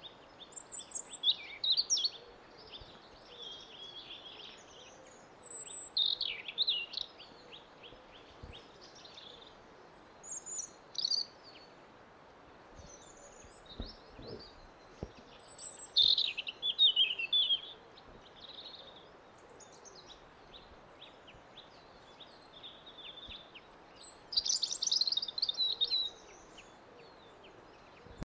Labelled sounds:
European Robin (Erithacus rubecula)
- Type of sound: song